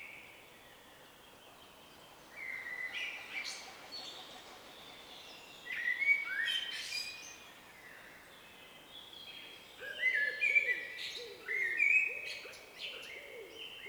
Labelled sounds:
Common Blackbird (Turdus merula)
- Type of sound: song
- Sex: male
- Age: adult
- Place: Gmina Rydzyna (near Nowawieś), leszczyński, Wielkopolskie, Poland
- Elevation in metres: 130
- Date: 2023-05-14 07:30
- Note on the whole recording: Coniferous forest. Bird singing from a pine. No edit